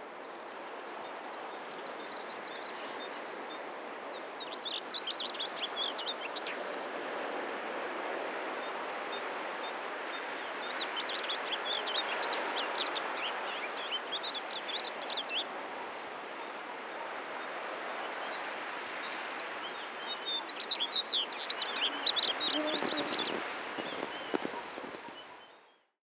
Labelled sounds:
Thekla's Lark (Galerida theklae)
- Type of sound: song